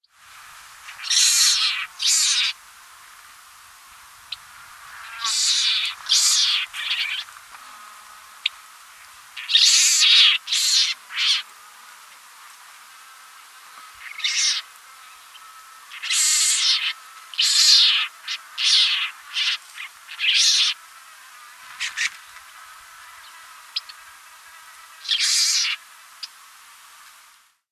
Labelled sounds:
Mourning Sierra Finch (Rhopospina fruticeti)
- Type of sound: call
- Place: Chivay area, Peru
- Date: 2009-08-05 09:00
- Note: ID certainty 100%. (Archiv. tape 548 side A track 109 seq. A)